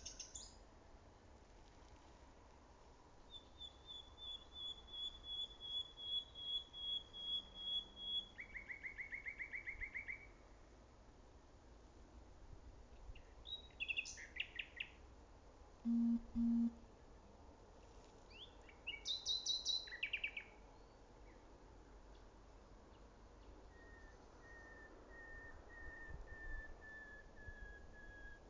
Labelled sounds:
Common Nightingale (Luscinia megarhynchos)
- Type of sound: song